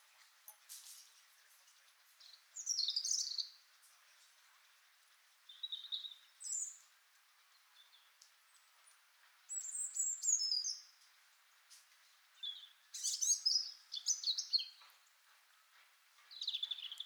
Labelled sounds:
European Robin (Erithacus rubecula)
- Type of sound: song